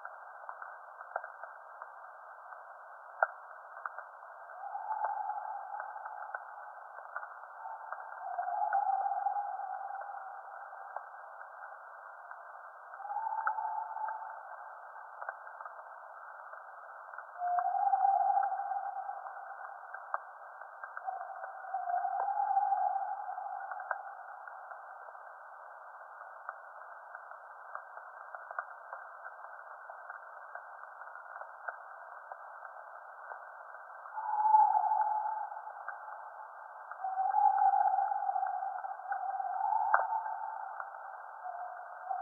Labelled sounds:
Tawny Owl (Strix aluco)
- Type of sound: song